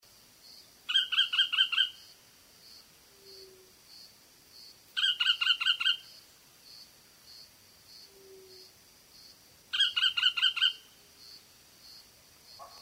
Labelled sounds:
White-eyed Foliage-gleaner (Automolus leucophthalmus)
- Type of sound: call
- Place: Jarinu, São Paulo, Brazil
- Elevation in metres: 800
- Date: 2014-12-08 16:00